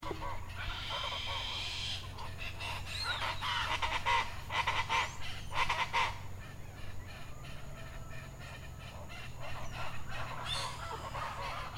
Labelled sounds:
Rufous-vented Chachalaca (Ortalis ruficauda)
- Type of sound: song
- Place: El Remanso, vereda Iquía (Tauramena, Casanare), Colombia
- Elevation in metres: 255
- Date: 2015-05-15